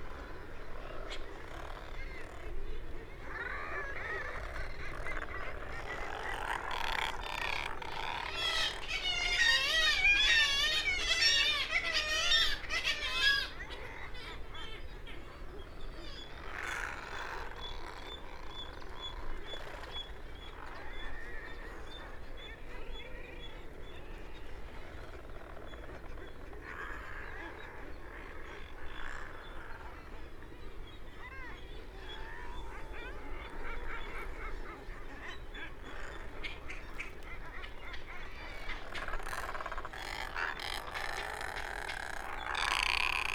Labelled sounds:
Razorbill (Alca torda)
- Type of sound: call